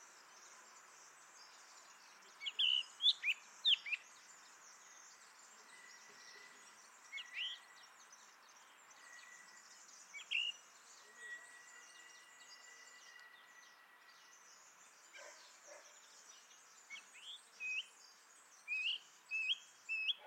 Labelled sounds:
Eurasian Blackcap (Sylvia atricapilla)
- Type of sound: song